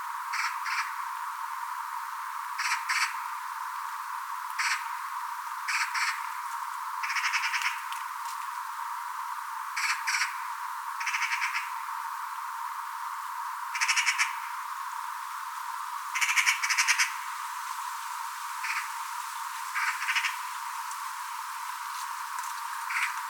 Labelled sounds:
Eurasian Magpie (Pica pica)